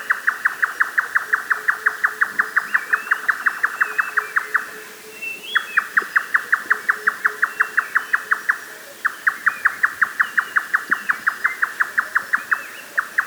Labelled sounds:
Grey Nightjar (Caprimulgus jotaka)
- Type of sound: song